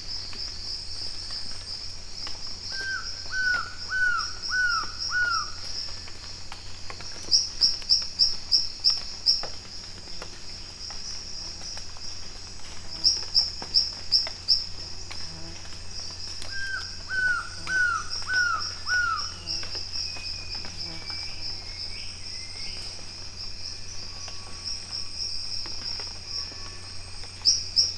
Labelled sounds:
Black-throated Trogon (Trogon rufus)
- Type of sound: song